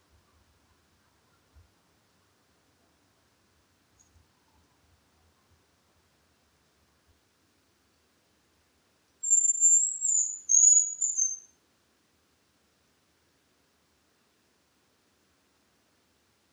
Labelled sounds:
Hazel Grouse (Tetrastes bonasia)
- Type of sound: song